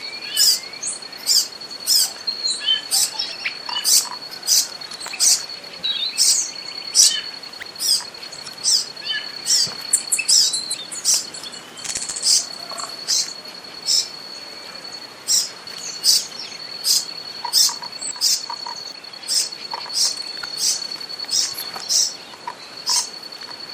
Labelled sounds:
Red-legged Honeycreeper (Cyanerpes cyaneus)
- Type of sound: call
- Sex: male
- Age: adult
- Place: Santa Rita do Novo Destino, Goiás, Chácara Jayrson, Brazil
- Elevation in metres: 500
- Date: 2021-09-10 7:01